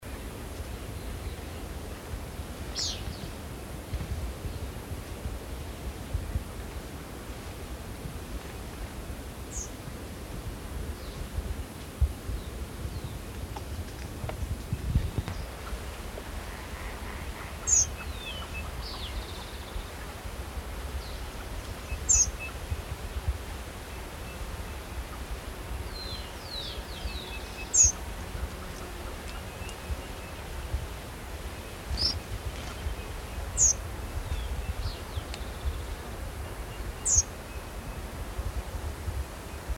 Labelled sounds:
Black-capped Tanager (Stilpnia heinei)
- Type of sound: call
- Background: Zonotrichia capensis (song)
- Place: Magdalena: San Lorenzo ridge, Sierra Nevada de Santa Marta, Colombia
- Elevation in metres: 2200
- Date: 2007-02-02 08:50
- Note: Humid forest. Krabbe (2008) cut 4. Tape reference: B 226, 228-234